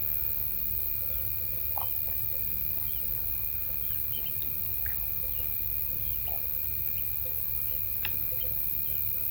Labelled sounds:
Sanderling (Calidris alba)
- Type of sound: nocturnal flight call
- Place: Sare, Pyrénées-Atlantiques, Nouvelle-Aquitaine, France
- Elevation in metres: 440
- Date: 2021-09-04 22:37